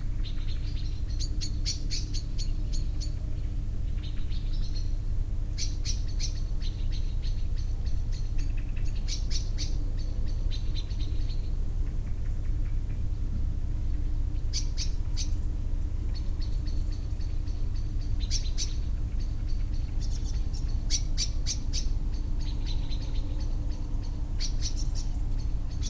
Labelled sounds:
Common Blackbird (Turdus merula)